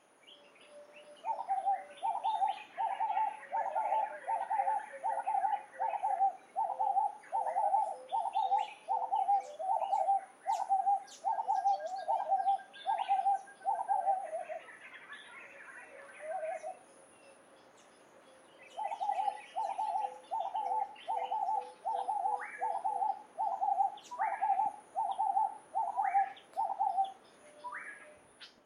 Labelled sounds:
Vinaceous Dove (Streptopelia vinacea)
- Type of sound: song
- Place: Diembéring (dunes), Oussouye, Casamance, Senegal
- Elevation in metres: 5
- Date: 2016-10-15 08:00